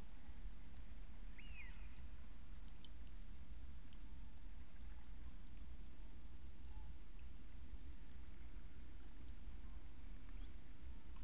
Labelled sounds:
Greater Spotted Eagle (Clanga clanga)